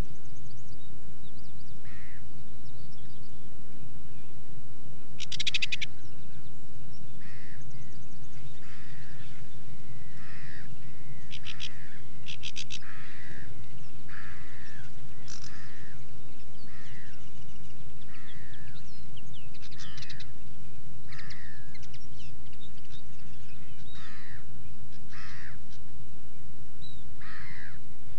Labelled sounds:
Sedge Warbler (Acrocephalus schoenobaenus)
- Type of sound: call